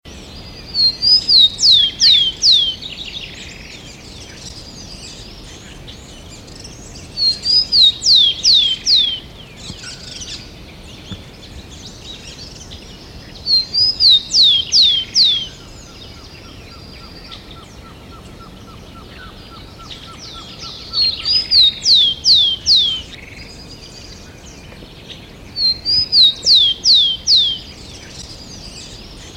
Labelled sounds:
Rufous-collared Sparrow (Zonotrichia capensis)
- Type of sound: song
- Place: Hotel Donati, Itatiaia NP, Rio de Janeiro state, Brazil
- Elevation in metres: 950
- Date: 1995-10-08